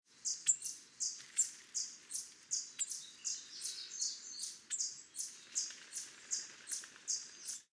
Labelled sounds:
Yellow-thighed Brushfinch (Atlapetes tibialis)
- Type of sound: call
- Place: Mirador de Quetzales, km70 Cerro de la Muerte, San José, Costa Rica
- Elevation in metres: 2750
- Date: 2010-03-18 06:00
- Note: (Background: Green Violetear)